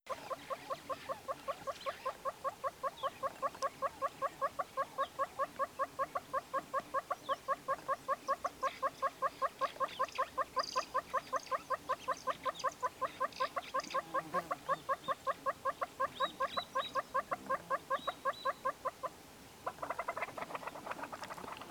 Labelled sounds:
Northern Red-billed Hornbill (Tockus erythrorhynchus)
- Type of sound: call
- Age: adult
- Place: Samburu National Reserve, Samburu County, Kenya
- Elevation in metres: 850
- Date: 2018-04-08 11:41
- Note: Bird calling from perch on dead tree about 3 metres high, flies away. Recording extracted from camera video. Amplified using Audacity